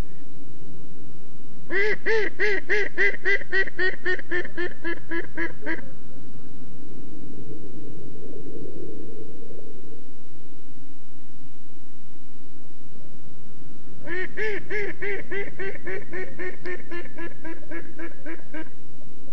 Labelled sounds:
Mallard (Anas platyrhynchos)
- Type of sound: call